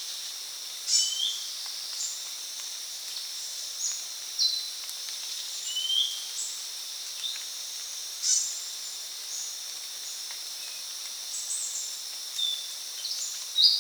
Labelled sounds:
Visayan Blue Fantail (Rhipidura samarensis)
- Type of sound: call